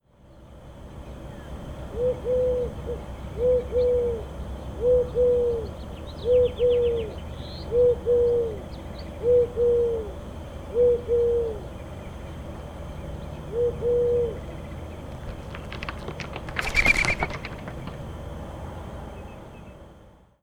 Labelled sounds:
Eurasian Collared Dove (Streptopelia decaocto)
- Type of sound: song, wing whistle
- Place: Templeton, San Luis Obispo County, California, United States
- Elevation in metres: 260
- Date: 2022-07-16 8:59